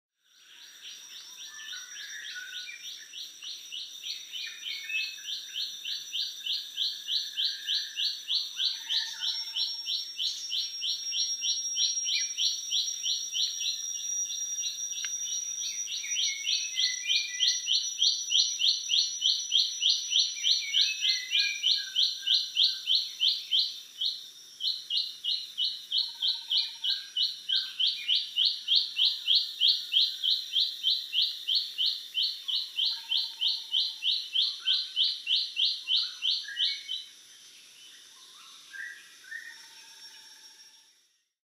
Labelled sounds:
Little Spiderhunter (Arachnothera longirostra)
- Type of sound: song
- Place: Jenut Muda trail. Taman Negara, Pahang, Malaysia
- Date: 2014-06-01 10:30